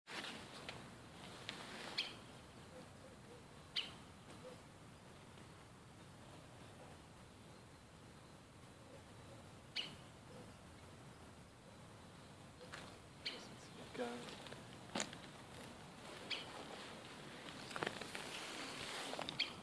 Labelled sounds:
Syrian Woodpecker (Dendrocopos syriacus)
- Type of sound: call
- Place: Kronach, Oberfranken, Bayern, Germany
- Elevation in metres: 20
- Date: 2016-01-31 09:30